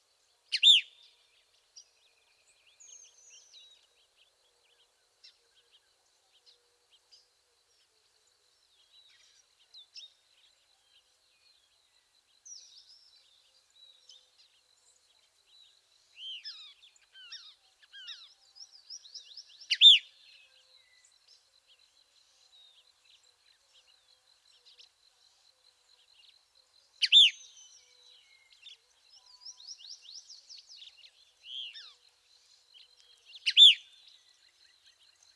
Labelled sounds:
Cassin's Kingbird (Tyrannus vociferans)
- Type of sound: call